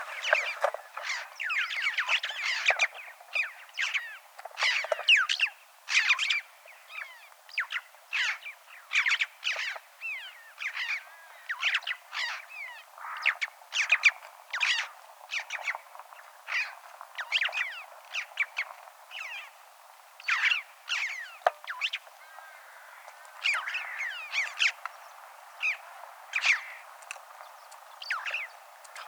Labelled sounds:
Red-billed Chough (Pyrrhocorax pyrrhocorax)
- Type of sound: call
- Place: Ulanbaataar UB Ponds, Mongolia
- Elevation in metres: 1300
- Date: 2019-07-11 10:30
- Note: 'clucked' calls of a flying (and soaring) birds